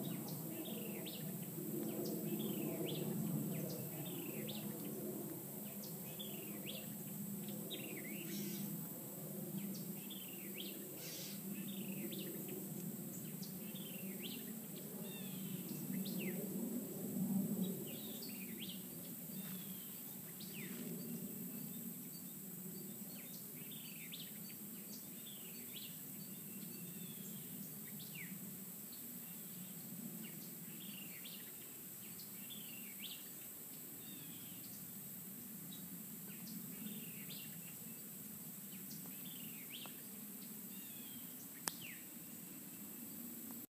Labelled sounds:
White-eyed Vireo (Vireo griseus)
- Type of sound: song